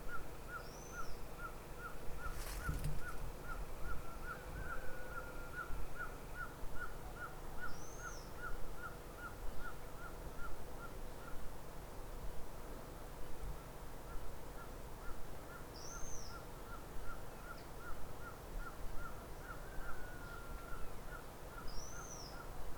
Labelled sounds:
Slaty-backed Chat-Tyrant (Ochthoeca cinnamomeiventris)